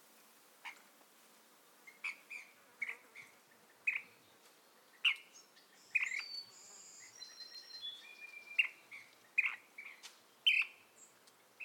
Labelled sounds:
Ash-throated Flycatcher (Myiarchus cinerascens)
- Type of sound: call